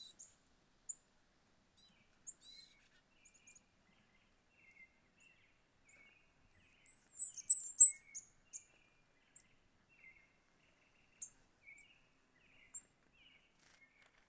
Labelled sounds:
Cape May Warbler (Setophaga tigrina)
- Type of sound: song